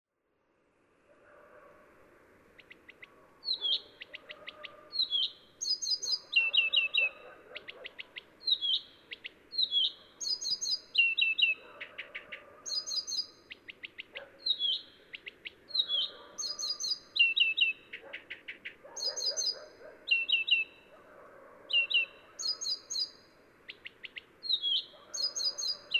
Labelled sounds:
Blyth's Reed Warbler (Acrocephalus dumetorum)
- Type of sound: song
- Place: Zaczerlany, Podlaskie Voivodeship, Poland
- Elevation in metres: 130
- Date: 2018-06-08 00:00
- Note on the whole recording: Bird was singing from the forest edge near a meadow with a small stream